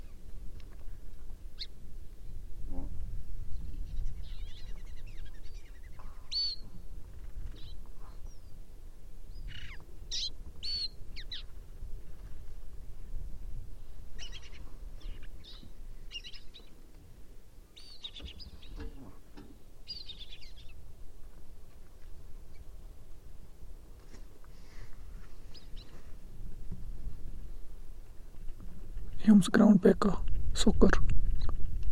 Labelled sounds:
Ground Tit (Pseudopodoces humilis)
- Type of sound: call, song
- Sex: female, male
- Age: adult
- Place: Thukje, India
- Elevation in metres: 4600
- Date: 2023-08-12 05:00